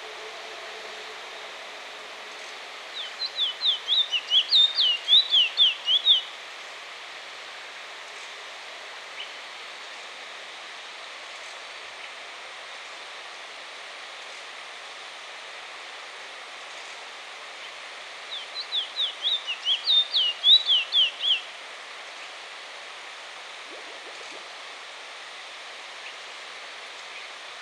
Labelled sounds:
Chestnut-bellied Seed Finch (Sporophila angolensis)
- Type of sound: song